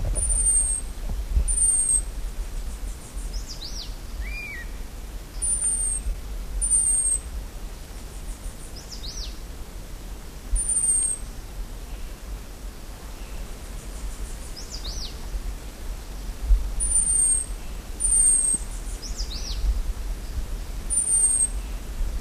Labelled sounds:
Rufous-throated Sapphire (Hylocharis sapphirina)
- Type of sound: call